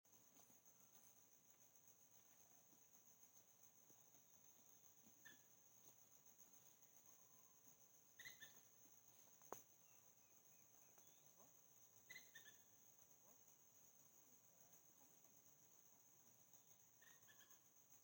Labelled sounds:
Flammulated Bamboo Tyrant (Hemitriccus flammulatus)
- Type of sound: song
- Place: Fazenda Experimental Catuaba, Brazil
- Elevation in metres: 220
- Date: 2020-11-28 10:24